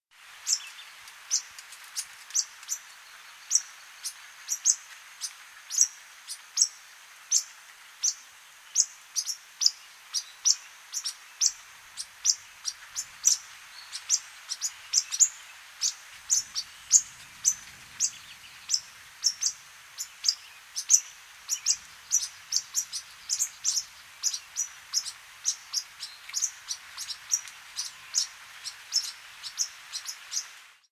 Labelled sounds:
Rufous-fronted Thornbird (Phacellodomus rufifrons)
- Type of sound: call
- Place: Morro de Calzada, San Martín, Peru
- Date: 2008-01-01 11:40
- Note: ID certainty 100%. (Archiv. tape 524 side A track 126 seq. A)